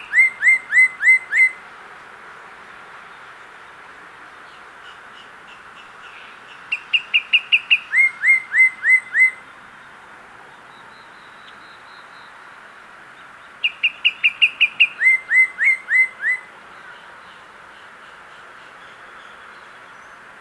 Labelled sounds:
Northern Cardinal (Cardinalis cardinalis)
- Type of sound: song